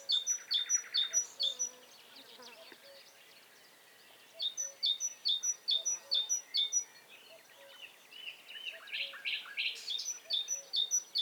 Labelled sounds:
Great Tit (Parus major)
- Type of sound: song